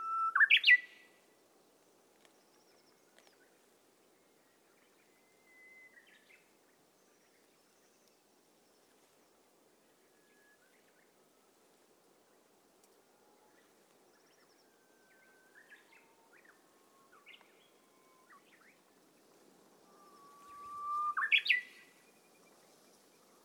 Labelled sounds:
Japanese Bush Warbler (Horornis diphone)